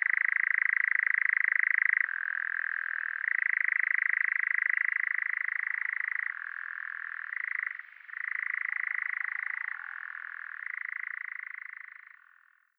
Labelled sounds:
European Nightjar (Caprimulgus europaeus)
- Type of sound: song